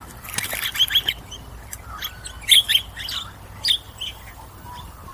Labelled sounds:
Red-rumped Parrot (Psephotus haematonotus)
- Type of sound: call
- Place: Warwick, Australia
- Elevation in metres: 450
- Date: 2010-04-03